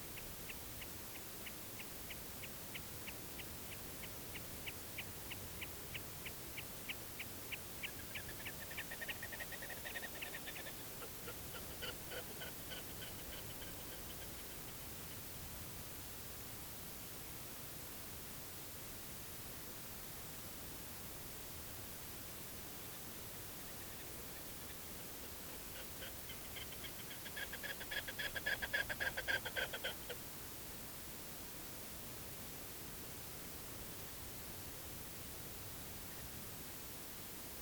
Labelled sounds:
Magellanic Snipe (Gallinago magellanica)